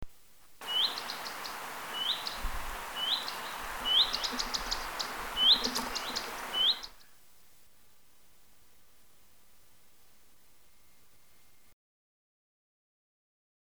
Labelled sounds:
Common Redstart (Phoenicurus phoenicurus)
- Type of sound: alarm call
- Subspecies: phoenicurus
- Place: Glen Feshie Forest, Scotland, United Kingdom
- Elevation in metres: 500
- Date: 2003-06-19 08:30